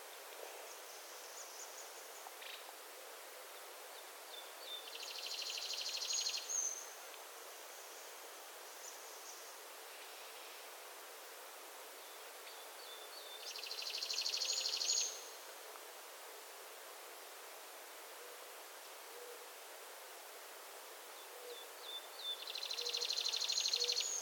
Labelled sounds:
Cinnamon Bracken Warbler (Bradypterus cinnamomeus)
- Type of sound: song